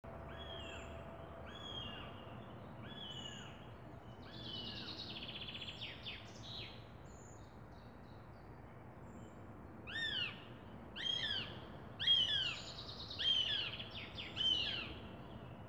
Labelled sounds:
Northern Goshawk (Accipiter gentilis)
- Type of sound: begging call
- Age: juvenile
- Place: Hauptfriedhof (near Frankfurt am Main), Darmstadt, Hessen, Germany
- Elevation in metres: 130
- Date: 2017-07-04 07:30
- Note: Two recently fledged juveniles. First caller offside, second bird (in focus) from 0:09